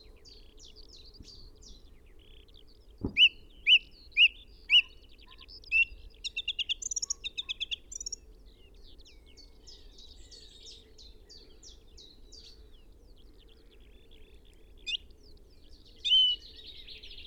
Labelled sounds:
Song Thrush (Turdus philomelos)
- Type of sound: call